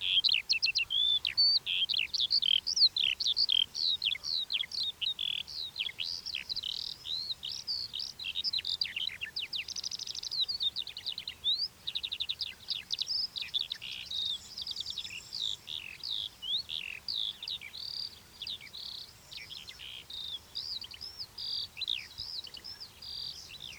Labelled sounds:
Eurasian Skylark (Alauda arvensis)
- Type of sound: song